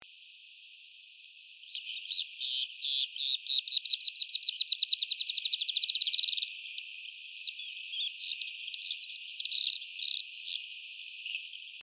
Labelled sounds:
Many-striped Canastero (Asthenes flammulata)
- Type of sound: song
- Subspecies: flammulata
- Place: Laguna Toreadora, Parque Nacional Cajas, Azuay, Ecuador
- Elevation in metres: 3900
- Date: 2007-12-15 11:00